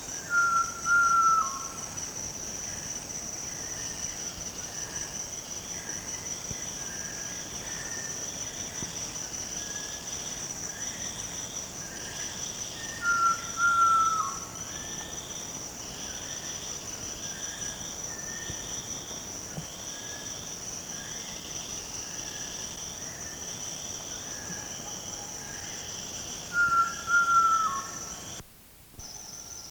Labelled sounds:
Ochre-striped Antpitta (Grallaria dignissima)
- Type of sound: song